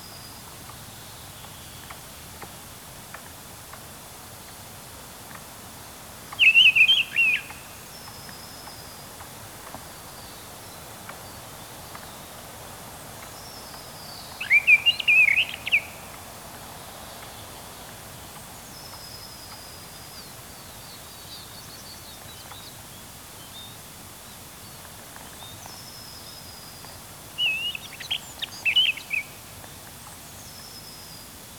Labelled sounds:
Mistle Thrush (Turdus viscivorus)
- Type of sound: song